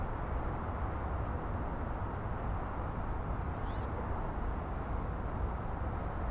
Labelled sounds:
Brambling (Fringilla montifringilla)
- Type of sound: nocturnal flight call
- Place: Ferrol (cerca de Narón), A Coruña, Galicia, Spain
- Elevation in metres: 10
- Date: 2021-11-10 06:30